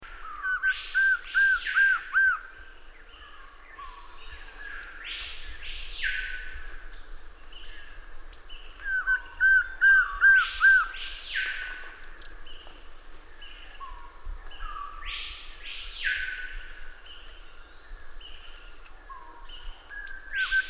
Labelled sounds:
Collared Trogon (Trogon collaris)
- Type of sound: song
- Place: Porto Velho, Rondônia, Brazil
- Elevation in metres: 100
- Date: 2015-08-17 08:00